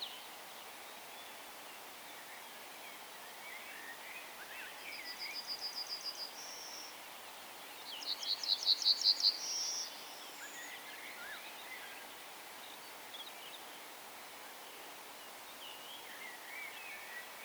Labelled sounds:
Yellowhammer (Emberiza citrinella)
- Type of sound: song